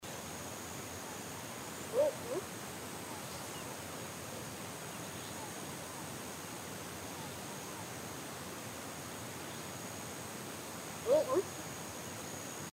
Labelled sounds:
Horned Screamer (Anhima cornuta)
- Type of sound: duet
- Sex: female, male
- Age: adult
- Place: Tapira, Minas Gerais State, Brazil
- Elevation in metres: 1100
- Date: 2014-05-08 09:00